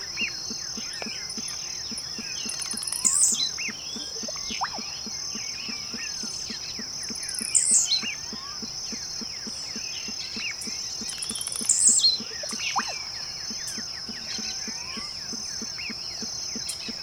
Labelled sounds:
Paint-billed Crake (Neocrex erythrops)
- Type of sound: call